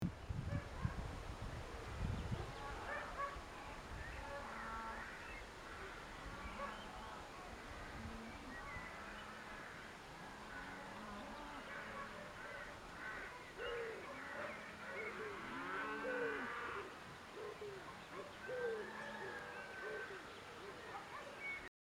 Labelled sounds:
Common Wood Pigeon (Columba palumbus)
- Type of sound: call
- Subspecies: palumbus
- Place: Toky, Pidvolochys'kyi district, Ternopil's'ka oblast, Ukraine
- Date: 2019-05-05 18:21